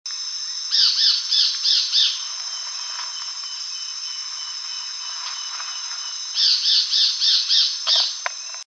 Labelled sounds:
Rwenzori Apalis (Oreolais ruwenzorii)
- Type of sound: song
- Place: Mubwindi trail, Ruhija, Bwindi Impenetrable Forest, Uganda
- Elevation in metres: 2200
- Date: 2012-09-08 09:30